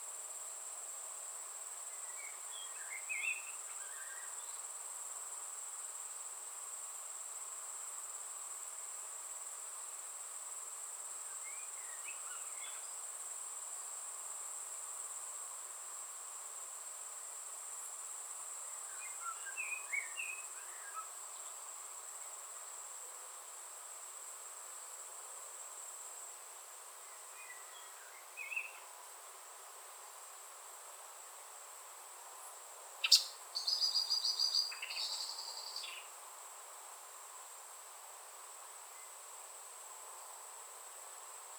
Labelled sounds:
Common Blackbird (Turdus merula)